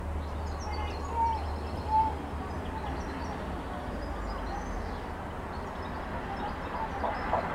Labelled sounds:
European Goldfinch (Carduelis carduelis)
- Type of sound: call
- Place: Tarragonès (near Cambrils), Tarragona, Catalunya, Spain
- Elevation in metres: 30
- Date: 2020-07-06 08:00